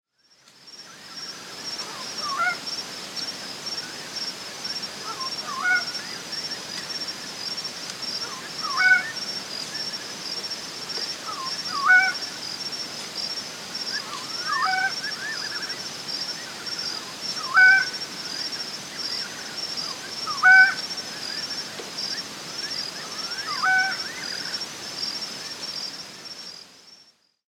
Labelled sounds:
Bronze-winged Courser (Rhinoptilus chalcopterus)
- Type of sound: call
- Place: Manyeleti Game Reserve, South Africa
- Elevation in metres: 360
- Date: 2023-08-30 04:00